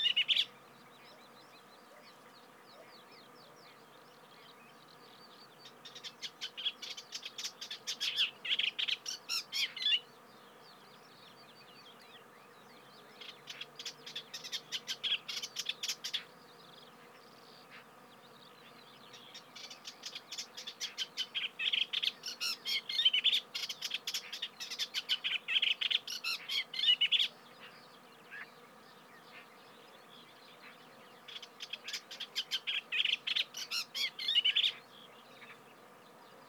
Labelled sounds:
Eastern Olivaceous Warbler (Iduna pallida)
- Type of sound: song